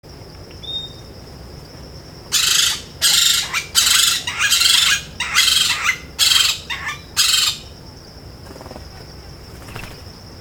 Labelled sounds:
Hoffmann's Woodpecker (Melanerpes hoffmannii)
- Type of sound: call
- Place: Chomes, Puntarenas, Costa Rica
- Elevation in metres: 0
- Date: 2017-01-24 10:00